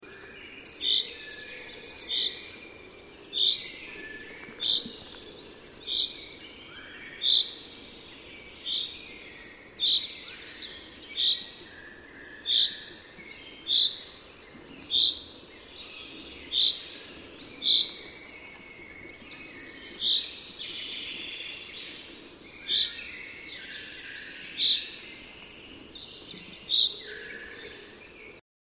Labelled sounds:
Common Chaffinch (Fringilla coelebs)
- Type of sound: call
- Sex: male
- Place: Saint-Martin-d'Uriage, Isère, Auvergne-Rhône-Alpes, France
- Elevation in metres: 1100
- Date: 2019-03-24 07:30